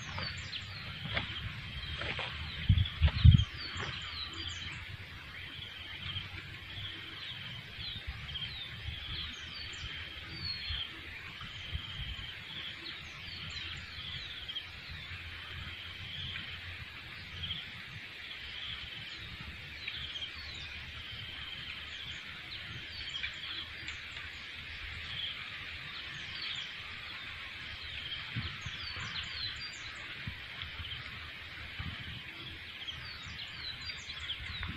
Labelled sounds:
Southern Citril (Crithagra hyposticta)